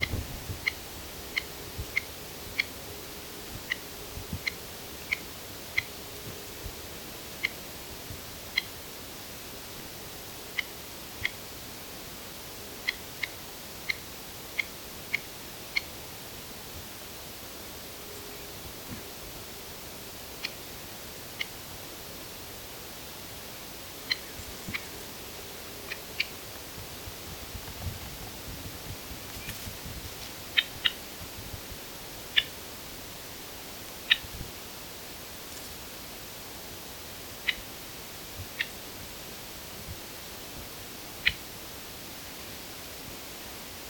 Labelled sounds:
Bluethroat (Luscinia svecica)
- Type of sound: call
- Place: Sandemar, Österhaninge, Södermanland, Sweden
- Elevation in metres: 10
- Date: 2019-08-24 19:30